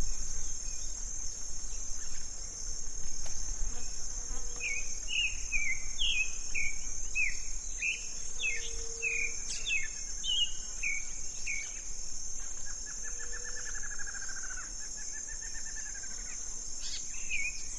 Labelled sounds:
Creamy-bellied Thrush (Turdus amaurochalinus)
- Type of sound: song